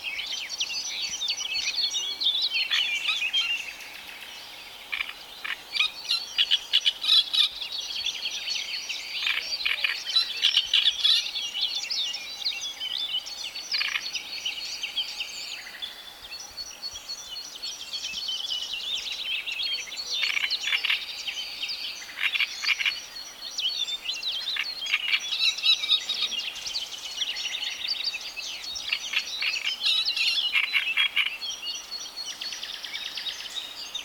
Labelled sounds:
Great Reed Warbler (Acrocephalus arundinaceus)